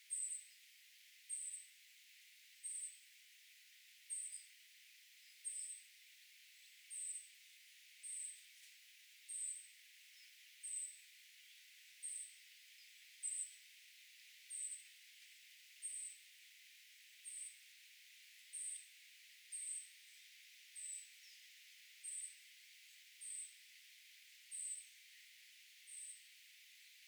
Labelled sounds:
Ferruginous Flycatcher (Muscicapa ferruginea)
- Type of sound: call